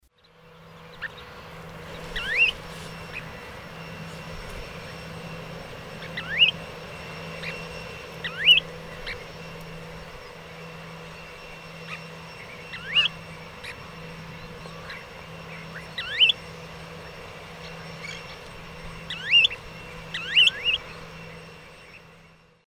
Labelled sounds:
Snowy Plover (Charadrius nivosus)
- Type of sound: call
- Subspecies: occidentalis
- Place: Guayas: "Ecuasal", near Salinas, Santa Elena Peninsula, Ecuador
- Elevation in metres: 10
- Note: Moore et al. 2013: Bird Sounds of Ecuador DVD At dusk. Edited